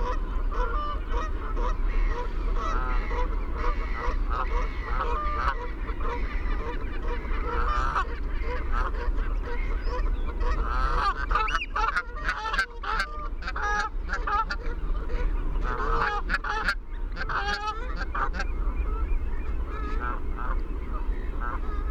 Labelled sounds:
Canada Goose (Branta canadensis)
- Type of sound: call